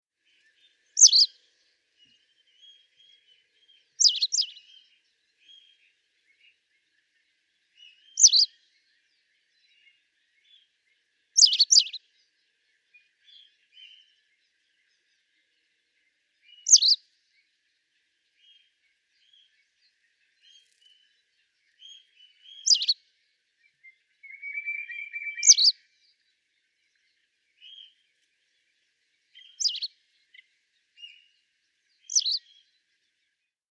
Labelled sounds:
White Wagtail (Motacilla alba)
- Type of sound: song
- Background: (Achtergrond: Tureluur)
- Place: Lauwersmeer, Friesland, Netherlands
- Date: 2008-05-11 07:05